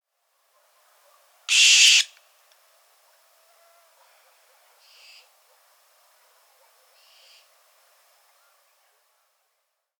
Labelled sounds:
American Barn Owl (Tyto furcata)
- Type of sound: flight call
- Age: adult
- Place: Laguna Batuco, Región Metropolitana, Chile
- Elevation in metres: 480
- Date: 2022-01-11 11:30
- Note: ZOOM0004_Tr1 - Lechuza - Flight Calls.wav